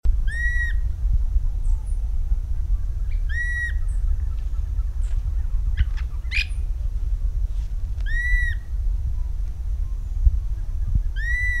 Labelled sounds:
Dusky-capped Flycatcher (Myiarchus tuberculifer)
- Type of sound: call, song, wing noise
- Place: Marliéria, Marliéria, Minas Gerais, Brazil
- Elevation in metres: 550
- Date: 2015-10-17 06:00